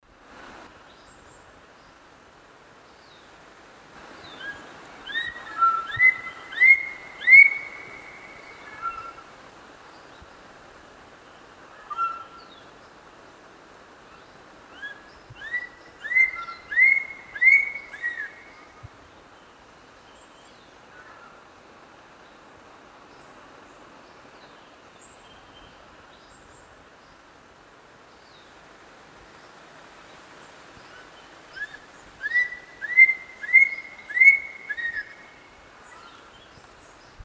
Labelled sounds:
White-eyed Attila (Attila bolivianus)
- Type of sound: song
- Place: Pousada Piuval, Transpantaneira km 12, MT, Brazil
- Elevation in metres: 120
- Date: 2018-09-28 10:30